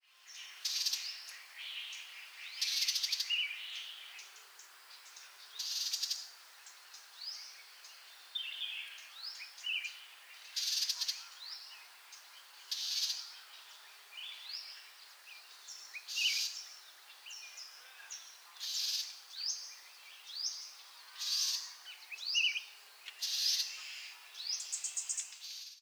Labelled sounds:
Thick-billed Warbler (Arundinax aedon)
- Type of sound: call
- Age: adult
- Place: Hlawgar, Satthwadaw, Yangon Region, Myanmar
- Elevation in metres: 40
- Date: 2019-01-26 09:30